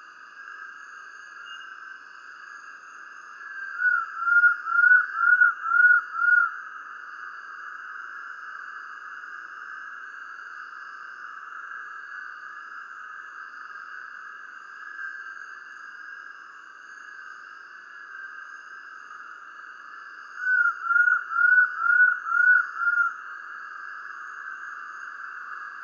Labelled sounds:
Fasciated Antshrike (Cymbilaimus lineatus)
- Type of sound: song